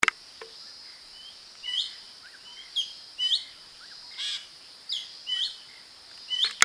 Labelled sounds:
Hair-crested Drongo (Dicrurus hottentottus)
- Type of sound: call, song
- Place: Mon Pin, Amphoe Fang, Chang Wat Chiang Mai, Thailand
- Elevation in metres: 1600
- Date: 2016-03-27 18:30